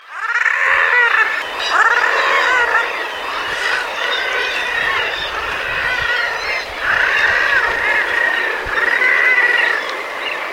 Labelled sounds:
Common Murre (Uria aalge)
- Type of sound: call
- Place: Hornoya, Vardø, Finnmark, Norway
- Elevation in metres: 0
- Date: 2005-07-15 07:00